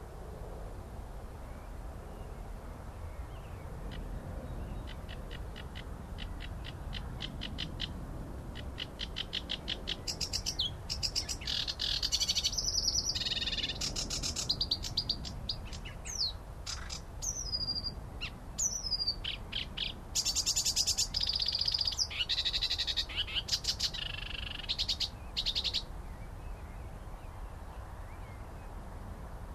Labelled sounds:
Sedge Warbler (Acrocephalus schoenobaenus)
- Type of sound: song